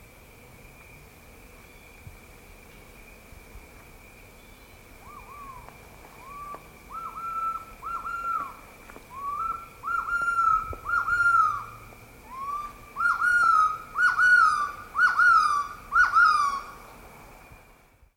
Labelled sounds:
Golden-headed Quetzal (Pharomachrus auriceps)
- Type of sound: song